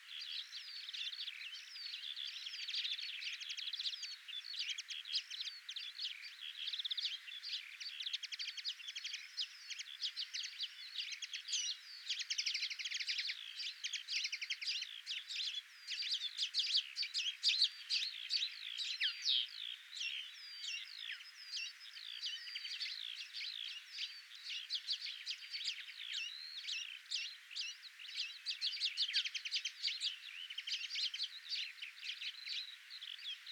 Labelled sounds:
Common Linnet (Linaria cannabina)
- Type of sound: call
- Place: Gedser, Gedser bird observatory and ringing station (GFU), Denmark
- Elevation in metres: 2
- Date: 2010-06-27 06:17
- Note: A flock of linnets giving various calls from both adults and juveniles